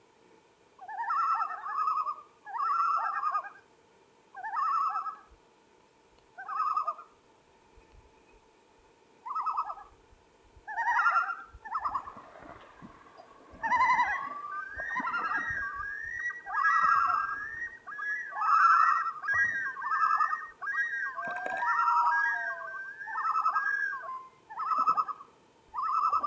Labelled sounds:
Common Loon (Gavia immer)
- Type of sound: call
- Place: Pond just south of Atigun River bridge, North Slope, Alaska, United States
- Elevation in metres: 800
- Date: 2020-08-03 09:00